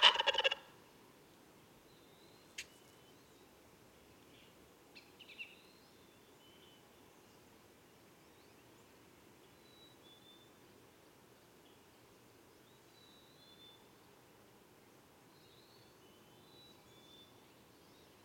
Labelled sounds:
Wild Turkey (Meleagris gallopavo)
- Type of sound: song